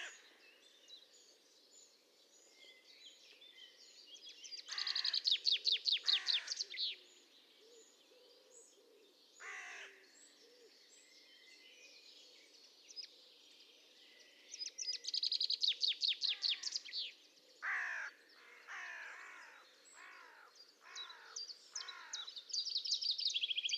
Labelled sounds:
Common Chaffinch (Fringilla coelebs)
- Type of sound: song